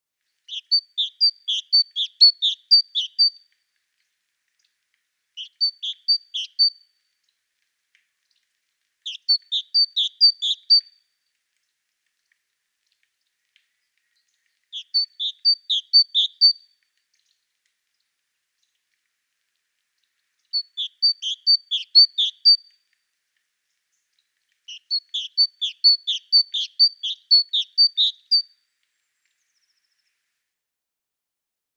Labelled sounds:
Great Tit (Parus major)
- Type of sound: song
- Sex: male
- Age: adult
- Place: Gmina Lwówek Śląski (near Lwówek Śląski), Powiat lwówecki, Dolnośląskie, Poland
- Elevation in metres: 220
- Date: 2024-02-08 9:00